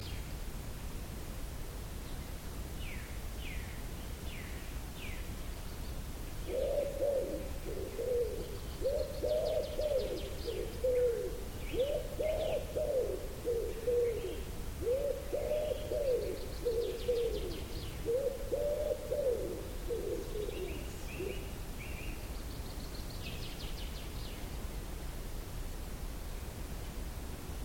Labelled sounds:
Common Wood Pigeon (Columba palumbus)
- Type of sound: song
- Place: Skalisko, Slovakia
- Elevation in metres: 1170
- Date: 2012-04-11 4:50